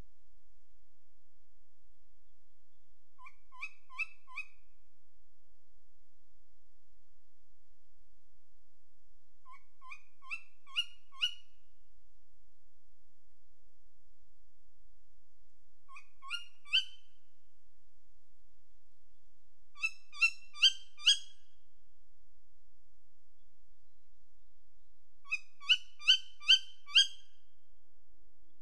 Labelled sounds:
Tawny Owl (Strix aluco)
- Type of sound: call